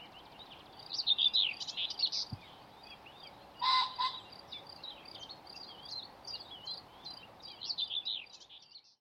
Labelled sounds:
Common Pheasant (Phasianus colchicus)
- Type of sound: song
- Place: Vouneuil-sur-Vienne, Vienne, Nouvelle-Aquitaine, France
- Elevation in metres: 130
- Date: 2020-06-02 09:00
- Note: Habitat : heathland (Erica scoparia)